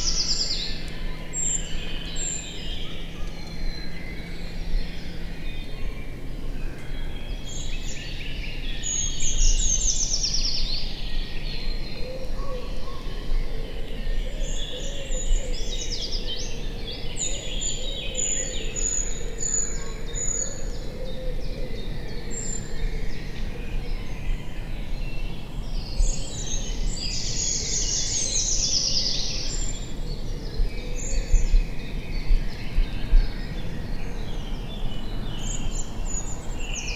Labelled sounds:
Eurasian Treecreeper (Certhia familiaris)